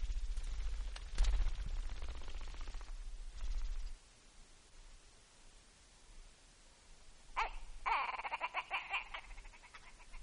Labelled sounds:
Willow Ptarmigan (Lagopus lagopus)